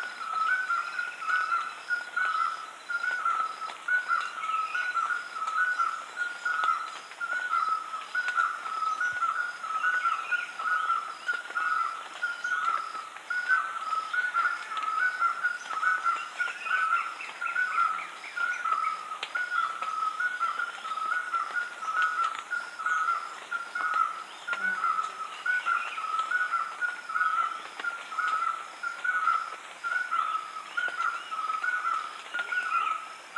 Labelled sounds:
Chestnut-headed Crake (Rufirallus castaneiceps)
- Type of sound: duet